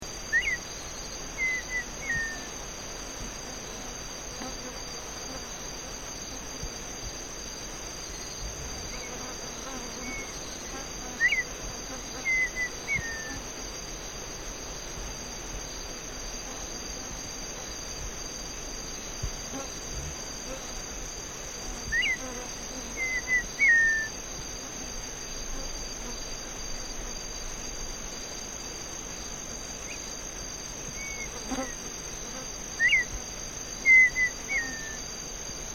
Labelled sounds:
Red-winged Tinamou (Rhynchotus rufescens)
- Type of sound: song
- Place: Las Gamas, Noel Kempff Mercado NP, Santa Cruz, Bolivia
- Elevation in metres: 500
- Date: 1993-04-19 18:00